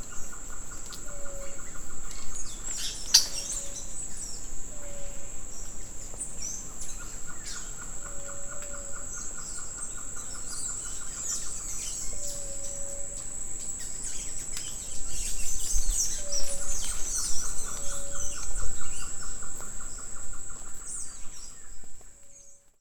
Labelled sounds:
Little Cuckoo (Coccycua minuta)